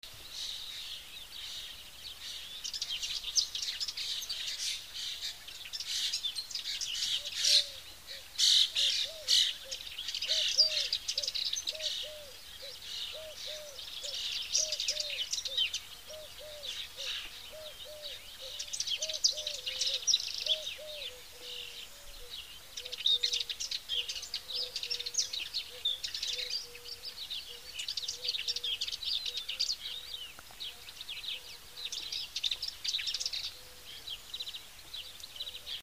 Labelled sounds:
Eastern Subalpine Warbler (Curruca cantillans)
- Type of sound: song
- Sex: male
- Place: cerca del pantano de la minilla, sevilla, andalucía, Spain
- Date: 2016-06-02
- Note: El ecosistema consiste en una extensión de bosque mediterráneo con matorral